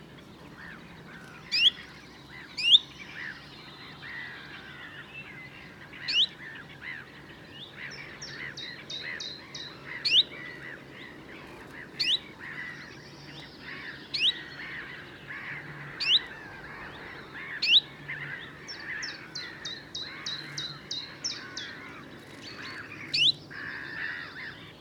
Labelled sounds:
Common Chiffchaff (Phylloscopus collybita)
- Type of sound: call, song
- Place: Zvejsola, Nagļu pagasts, Latvia
- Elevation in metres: 90
- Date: 2008-04-28 08:35
- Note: Calling bird builds the nest. Another one sings in the background